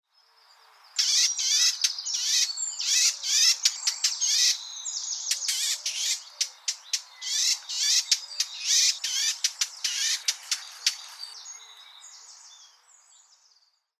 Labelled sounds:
Eurasian Blackcap (Sylvia atricapilla)
- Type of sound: alarm call
- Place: Amonsvlakte, Wassenaar, ZH, Netherlands
- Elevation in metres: 1
- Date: 2014-04-23 09:05